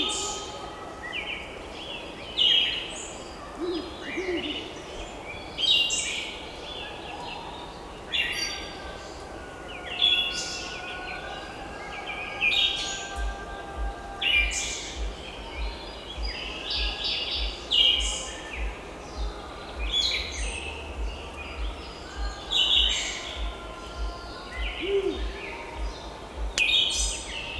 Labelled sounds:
Ural Owl (Strix uralensis)